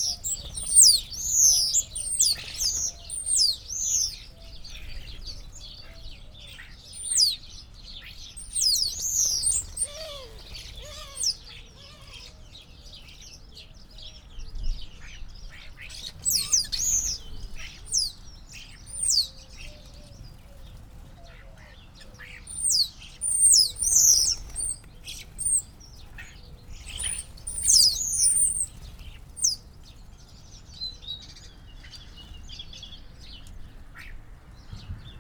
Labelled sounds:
Common Starling (Sturnus vulgaris)